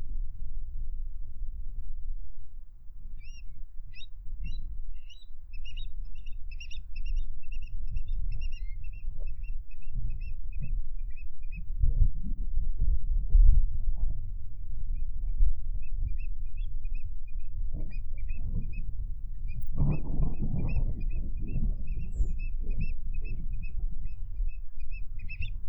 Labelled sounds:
Eurasian Stone-curlew (Burhinus oedicnemus)
- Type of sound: call
- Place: Arrondissement de Niort (near Frontenay-Rohan-Rohan), Deux-Sèvres, Nouvelle-Aquitaine, France
- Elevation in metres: 20
- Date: 2023-03-14 19:30